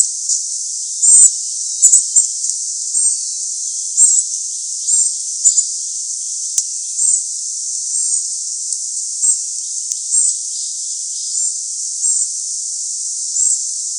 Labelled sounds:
Red-faced Crimsonwing (Cryptospiza reichenovii)